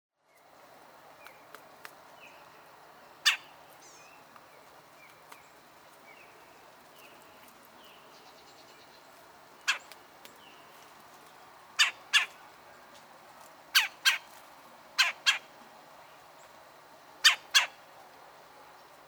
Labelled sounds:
Red-bellied Woodpecker (Melanerpes carolinus)
- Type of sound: call
- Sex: female
- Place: Flamingo, Everglades National Park, Florida, United States
- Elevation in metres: 0
- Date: 2014-01-26 10:02
- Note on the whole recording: feeding